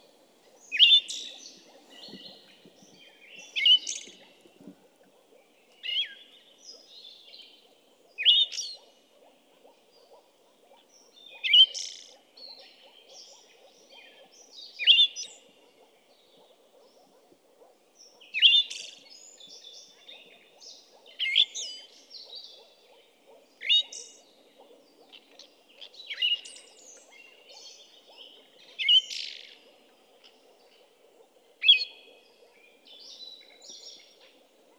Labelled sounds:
Siberian Thrush (Geokichla sibirica)
- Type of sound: song
- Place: Mirnoye, Turukhansky District, Krasnoyarsk Krai, Russian Federation
- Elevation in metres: 20
- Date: 2017-06-02 22:00